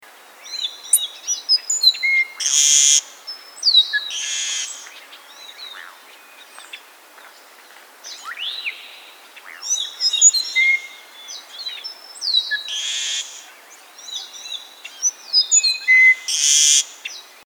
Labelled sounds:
Peruvian Meadowlark (Leistes bellicosus)
- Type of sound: song
- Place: Huaylas, Ancash Region, Peru
- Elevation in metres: 2800
- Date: 2016-12-02 08:00